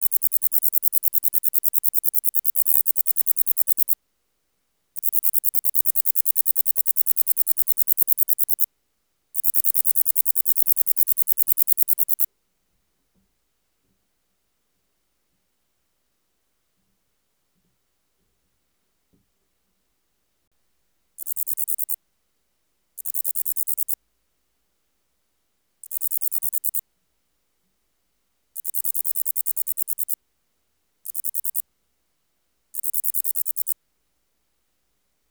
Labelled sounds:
Croatian Meadow Bush-cricket (Bicolorana kraussi)
- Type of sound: calling song
- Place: Trieste, Rupinpiccolo W, loc4, Italy
- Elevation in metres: 290
- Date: 1995-07-12